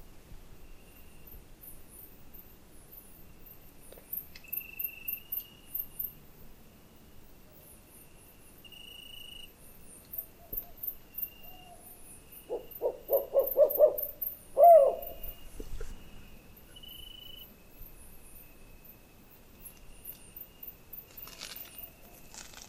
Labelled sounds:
Rufous-banded Owl (Strix albitarsis)